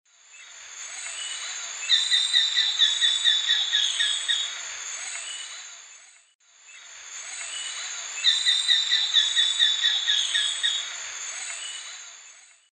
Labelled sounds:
Red-stained Woodpecker (Veniliornis affinis)
- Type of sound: call
- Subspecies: hilaris
- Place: Orellana: 'Maxus' road km 37 (27 km SSE Pompeya), Ecuador
- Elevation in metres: 275